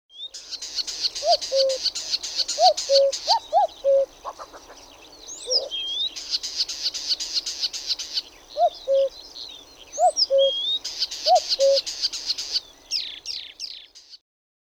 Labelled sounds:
Common Cuckoo (Cuculus canorus)
- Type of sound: call, song
- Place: Działdowo (near Kurki), działdowski, warmińsko-mazurskie, Poland
- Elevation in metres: 140
- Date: 2017-05-30 05:30